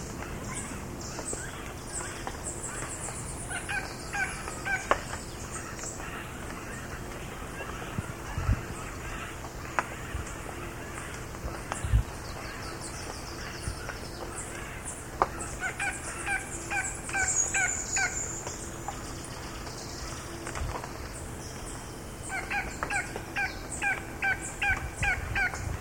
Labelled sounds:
Scaly-naped Amazon (Amazona mercenarius)
- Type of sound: song
- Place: Provincia de Napo, Ecuador
- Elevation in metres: 2800
- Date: 2004-04-13 17:30